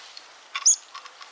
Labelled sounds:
Water Pipit (Anthus spinoletta)
- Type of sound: flight call
- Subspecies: spinoletta
- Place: Kungsbacka Municipality, Hallands län, Sweden
- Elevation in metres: 0
- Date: 2024-03-09 12:30